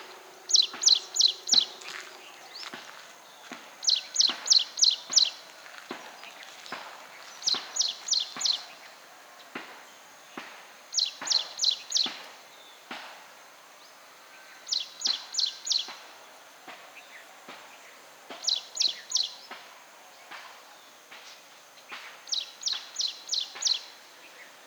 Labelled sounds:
Ashy Prinia (Prinia socialis)
- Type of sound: song
- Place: Dambulla, Matale, Central Province, Sri Lanka
- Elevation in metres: 190
- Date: 2015-01-13 12:00